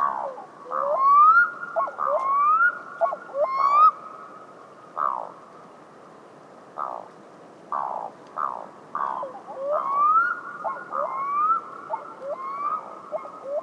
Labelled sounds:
Black-throated Loon (Gavia arctica)
- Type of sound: song